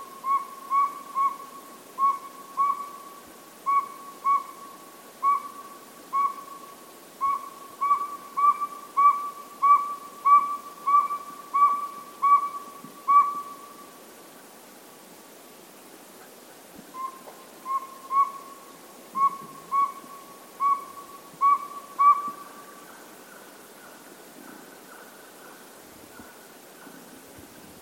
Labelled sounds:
Northern Saw-whet Owl (Aegolius acadicus)